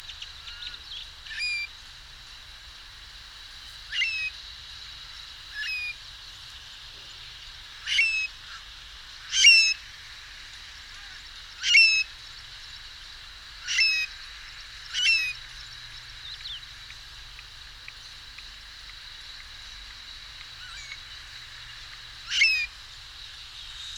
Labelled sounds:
Eurasian Stone-curlew (Burhinus oedicnemus)
- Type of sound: call
- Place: Kibbutz Ein Hamifratz Fish ponds, Israel
- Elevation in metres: 0
- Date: 2019-04-08 10:00